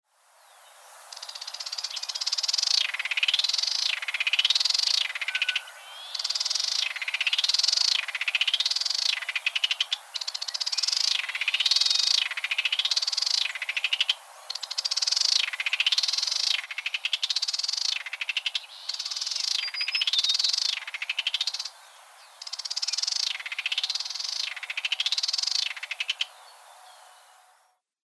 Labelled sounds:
Apolinar's Wren (Cistothorus apolinari)
- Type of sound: duet, song
- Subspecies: apolinari
- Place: Humedal de La Conejera (Bogota), Cundinamarca, Colombia
- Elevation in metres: 2600
- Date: 2000-11-03
- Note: Agelaius icterocephalus in the background